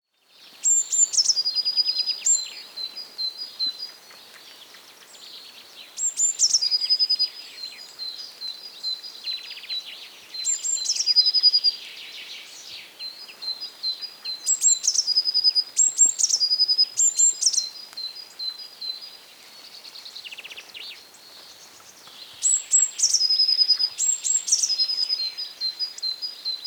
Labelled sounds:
Eurasian Blue Tit (Cyanistes caeruleus)
- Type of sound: call, song
- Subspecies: raddei
- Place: Darkesh, Maneh Va Samalqan, North Khorasan Province, Iran
- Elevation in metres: 1800
- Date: 2022-04-30 14:15